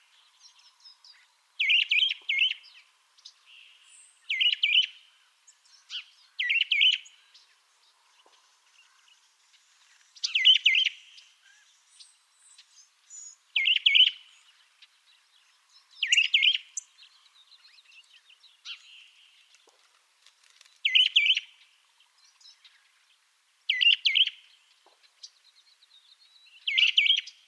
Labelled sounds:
Crissal Thrasher (Toxostoma crissale)
- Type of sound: call